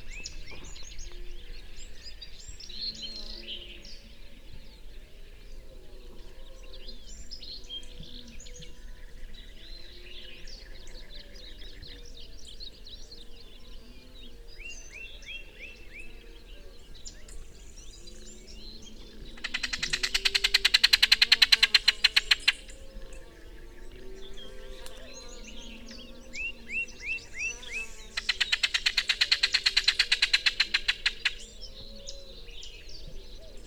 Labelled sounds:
Cactus Wren (Campylorhynchus brunneicapillus)
- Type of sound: call